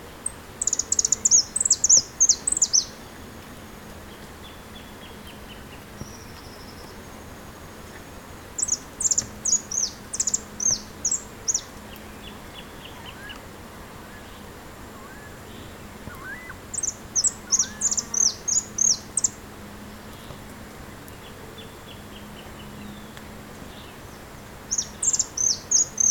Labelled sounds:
Saffron Finch (Sicalis flaveola)
- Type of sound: song